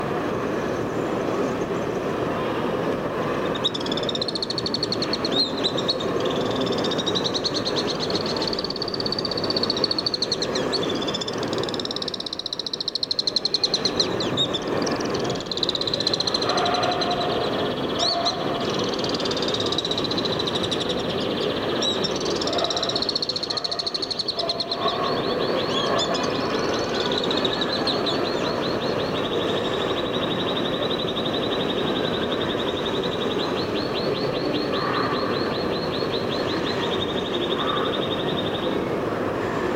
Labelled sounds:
Alpine Swift (Tachymarptis melba)
- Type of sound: flight call
- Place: Plaça Vila VNG - Catalunya, Spain
- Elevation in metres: 20
- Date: 2022-03-28 20:42